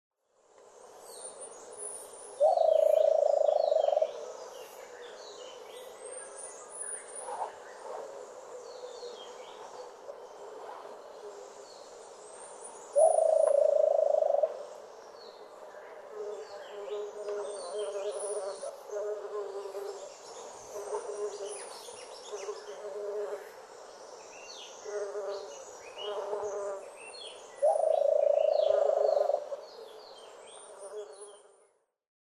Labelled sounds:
Red-headed Barbet (Eubucco bourcierii)